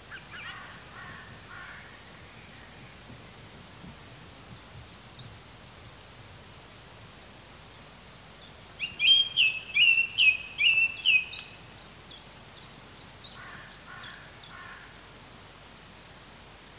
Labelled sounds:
Song Thrush (Turdus philomelos)
- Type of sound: song